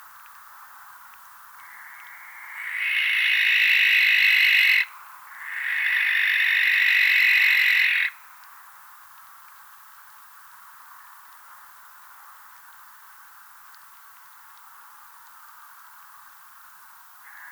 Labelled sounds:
Western Barn Owl (Tyto alba)
- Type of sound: call
- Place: Hessay, York, England, United Kingdom
- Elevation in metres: 20
- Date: 2023-12-19 00:30
- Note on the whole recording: call, perched at roost. HPF 500Hz for traffic